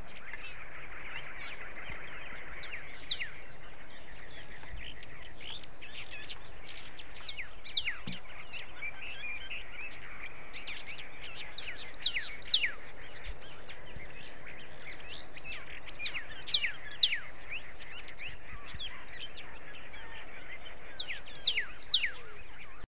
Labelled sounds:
Pyrrhuloxia (Cardinalis sinuatus)
- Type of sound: song